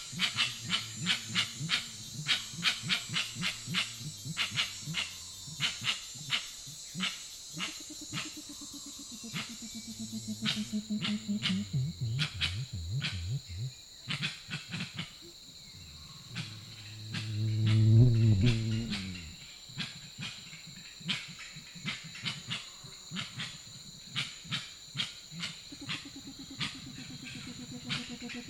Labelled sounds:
Grey-winged Trumpeter (Psophia crepitans)